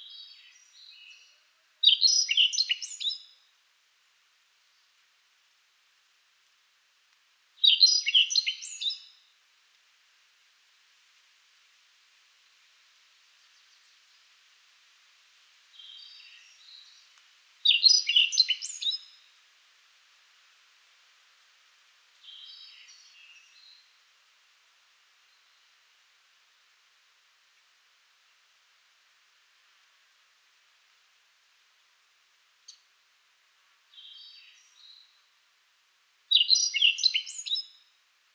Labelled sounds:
Orange-billed Nightingale-Thrush (Catharus aurantiirostris)
- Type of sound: song